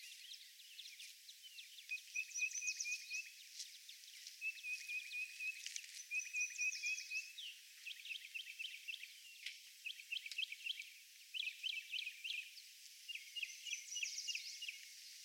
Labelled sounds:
American Yellow Warbler (Setophaga aestiva)
- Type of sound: song
- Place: Clemson University/SCDNR--Cherry Farm, Pickens County, South Carolina, United States
- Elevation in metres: 220
- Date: 2016-04-25 09:30
- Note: High pass filter run to remove background noise. Bird singing in canopy on lake edge